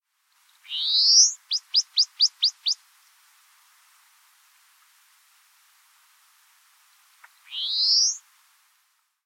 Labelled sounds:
Wailing Cisticola (Cisticola lais)
- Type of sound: call
- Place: Port Alfred, Western District, Eastern Cape, South Africa
- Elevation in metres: 0
- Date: 2016-09-24 08:46